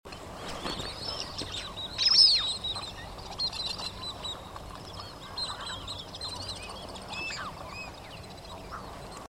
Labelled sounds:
Plumed Whistling Duck (Dendrocygna eytoni)
- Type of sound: call, flight call
- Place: Pacific Adventist University campus, nr Port Moresby, Papua New Guinea
- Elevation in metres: 40
- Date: 2013-07-29 16:00
- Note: Formerly vagrant, now seen regularly here following a large influx several years back